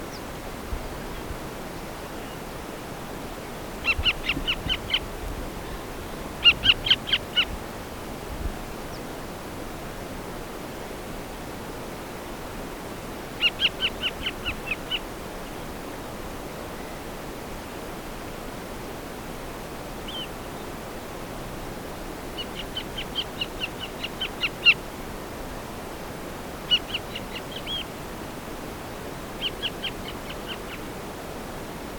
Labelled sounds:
Western Marsh Harrier (Circus aeruginosus)